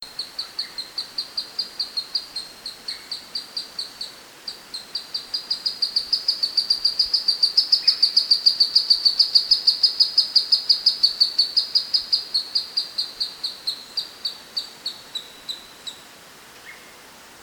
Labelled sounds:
Plain-winged Woodcreeper (Dendrocincla turdina)
- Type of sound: song
- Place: Doutor Pedrinho, Doutor Pedrinho, Santa Catarina, Brazil
- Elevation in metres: 500
- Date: 2014-03-25 17:39